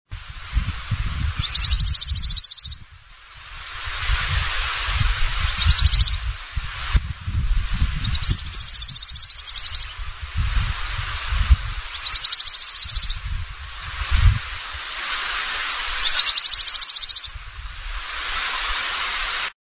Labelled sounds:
Sharp-billed Canastero (Asthenes pyrrholeuca)
- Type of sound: song
- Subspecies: sordida
- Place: Farellones-Valle Nevado Road, Chile
- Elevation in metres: 2500
- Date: 2007-11-03 16:50